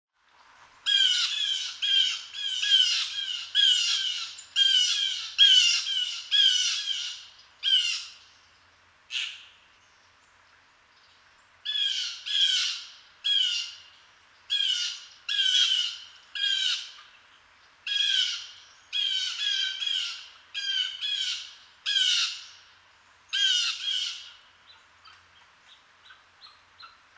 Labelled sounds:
Blue Jay (Cyanocitta cristata)
- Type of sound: call
- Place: Oak Hammock Trail, Merritt Island NWR, Brevard County, Florida, United States
- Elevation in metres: 0
- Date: 2014-01-12 08:30
- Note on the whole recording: pair of Blue Jays, I saw the closer bird but not the one that I presume did the Red-shouldered Hawk immitation (I think it was a Blue Jay and not a hawk) oak habitat